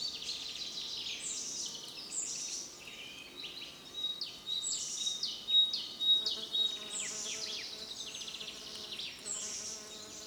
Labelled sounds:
Great Tit (Parus major)
- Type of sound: song